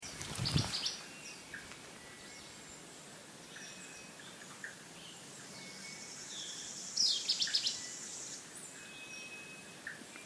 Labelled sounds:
Greater Antillean Elaenia (Elaenia fallax)
- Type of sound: call, song
- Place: Blue Mountains National Park, Portland Parish, Jamaica
- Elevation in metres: 1200
- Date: 2013-05-05 06:41